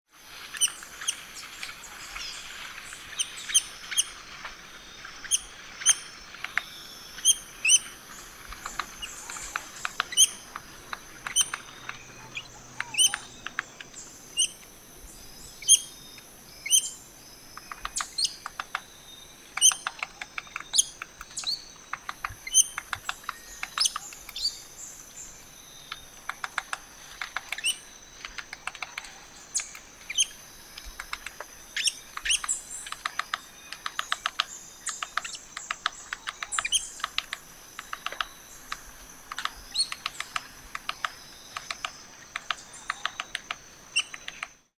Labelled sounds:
Choco Woodpecker (Veniliornis chocoensis)
- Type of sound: call, tap
- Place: La Union Road, 6.5 km NW of Alto Tambo, Esmeraldas, Ecuador
- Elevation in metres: 650
- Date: 2012-02-21 8:20